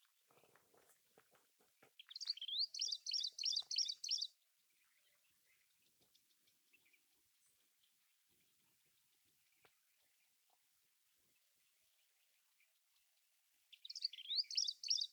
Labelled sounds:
Rufous-fronted Prinia (Prinia buchanani)
- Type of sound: song
- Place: Jayamangali Blackbuck Reserve, Tumkur, Karnataka, India
- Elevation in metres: 700
- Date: 2019-03-10 09:00